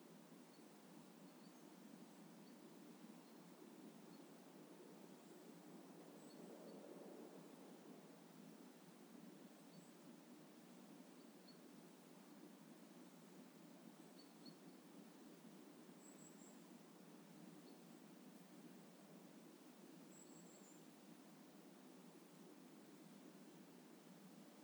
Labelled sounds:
Goldcrest (Regulus regulus)
- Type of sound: call